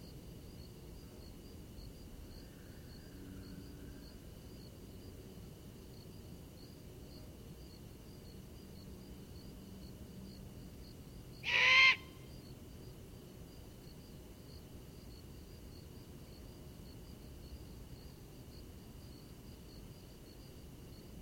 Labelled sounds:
Great Horned Owl (Bubo virginianus)
- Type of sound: begging call